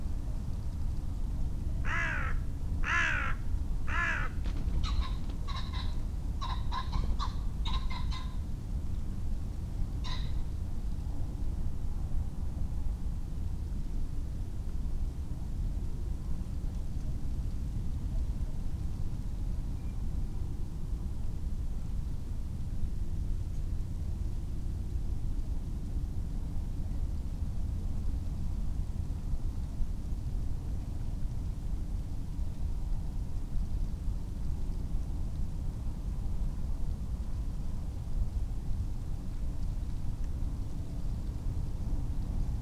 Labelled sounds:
Carrion Crow (Corvus corone)
- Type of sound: call, flight call
- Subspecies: corone
- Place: Ryedale District (near West Lutton), North Yorkshire, England, United Kingdom
- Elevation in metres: 130
- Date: 2022-12-28 07:48